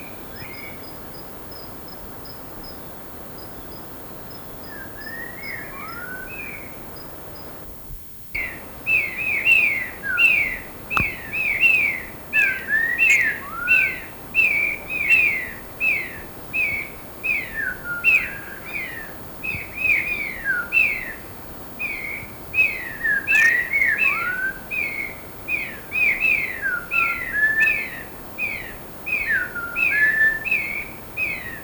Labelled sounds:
Large Wren-Babbler (Turdinus macrodactylus)
- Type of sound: song